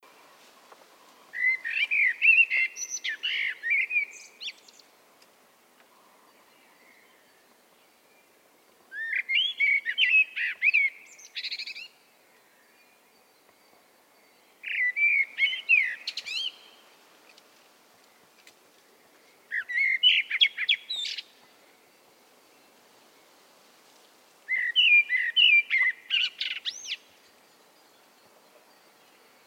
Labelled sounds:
Common Blackbird (Turdus merula)
- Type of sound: song
- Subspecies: merula
- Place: IJsselstein, IJsselstein, Utrecht, Netherlands
- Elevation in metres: 0
- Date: 2020-04-13 04:59
- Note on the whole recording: Same birds as XC545111